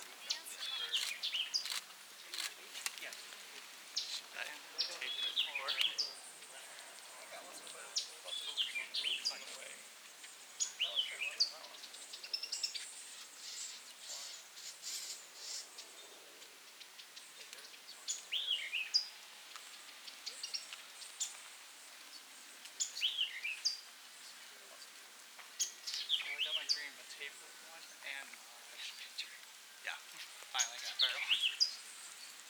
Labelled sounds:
White-eyed Vireo (Vireo griseus)
- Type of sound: call, song
- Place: Silvergate Neighborhood, San Diego, San Diego County, California, United States
- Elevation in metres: 90
- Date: 2017-05-26 12:30
- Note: I did not personally use playback, but it was being used by other observers as I arrived at bird. Background conversations and camera shutter clicks heard throughout recording. High pass filter (2000Hz, 12dB rolloff). Amplified (12.8dB)